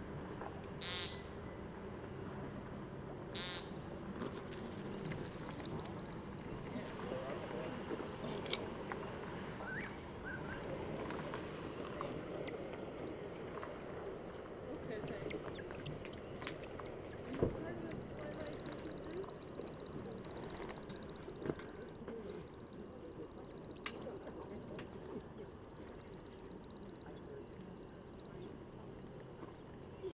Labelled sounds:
American Woodcock (Scolopax minor)
- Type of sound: song